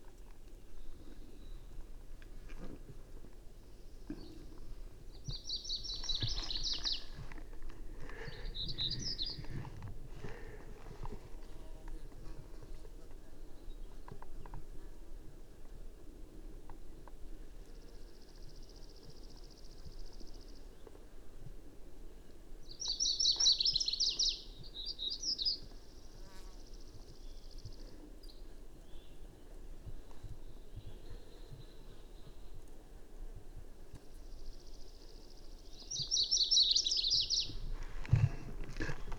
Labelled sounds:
Virginia's Warbler (Leiothlypis virginiae)
- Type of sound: song